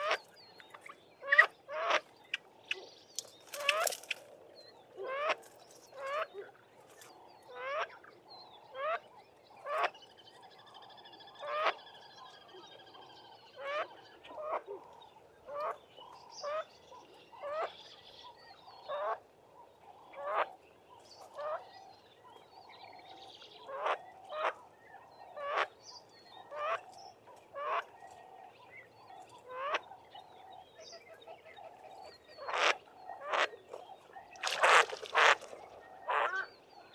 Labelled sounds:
Red-billed Teal (Anas erythrorhyncha)
- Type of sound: call